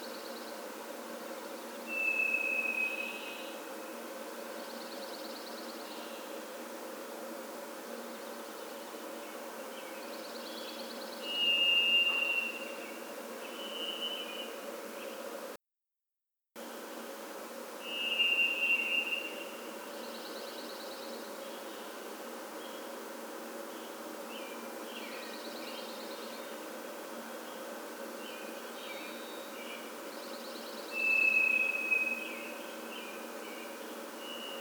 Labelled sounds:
Varied Thrush (Ixoreus naevius)
- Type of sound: song
- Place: Emerald Lake, Canada
- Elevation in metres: 1300
- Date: 2019-04-15 08:00